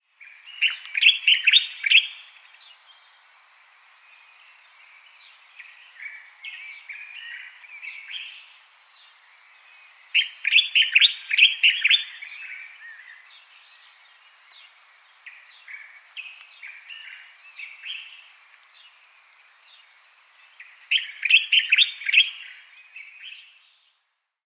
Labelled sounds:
Common Bulbul (Pycnonotus barbatus)
- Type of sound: song
- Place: Taroudant, Morocco
- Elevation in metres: 240
- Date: 2017-03-10 07:00